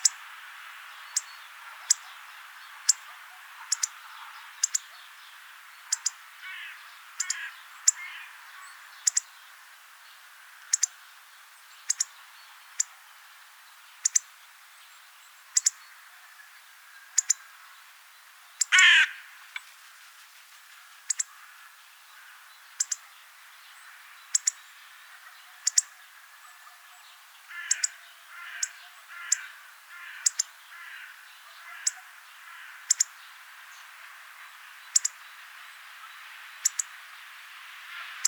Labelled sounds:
Hawfinch (Coccothraustes coccothraustes)